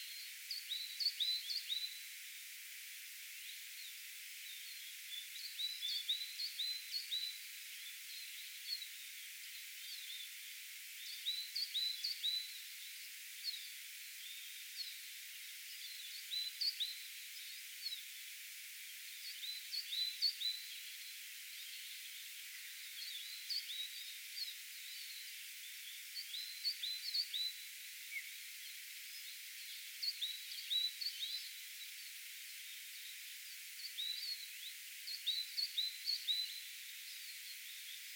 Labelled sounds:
Coal Tit (Periparus ater)
- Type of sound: song